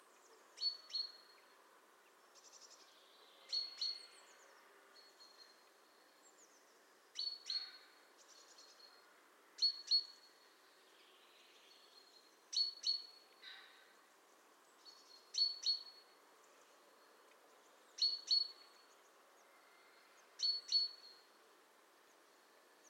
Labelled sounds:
Common Chaffinch (Fringilla coelebs)
- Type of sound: call
- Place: Arrondissement de Tournai-Mouscron (near Brunehaut), Hainaut, Wallonia, Belgium
- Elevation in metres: 20
- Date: 2023-03-02 10:40